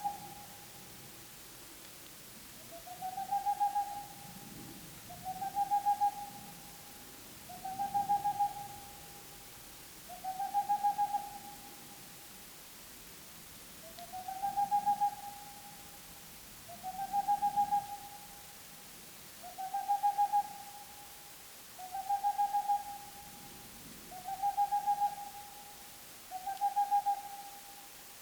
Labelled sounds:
Boreal Owl (Aegolius funereus)